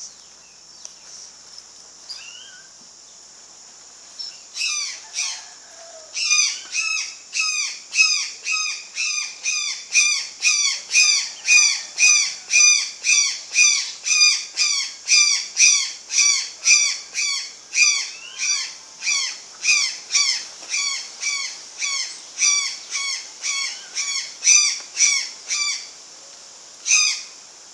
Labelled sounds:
Brown Jay (Psilorhinus morio)
- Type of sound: call